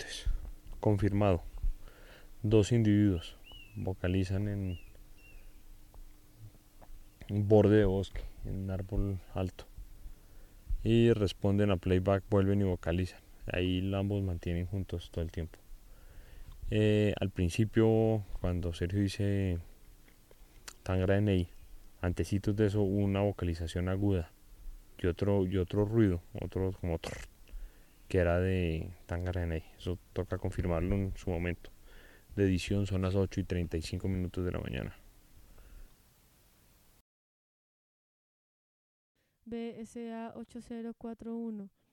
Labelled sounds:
Pale-edged Flycatcher (Myiarchus cephalotes)